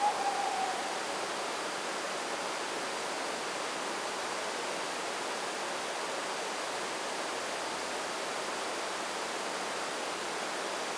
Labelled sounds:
Tawny Owl (Strix aluco)
- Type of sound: song